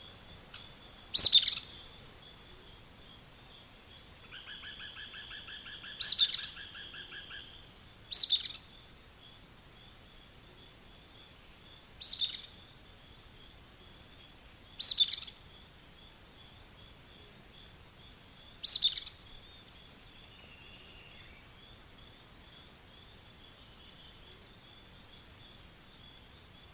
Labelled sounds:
Golden-crowned Flycatcher (Myiodynastes chrysocephalus)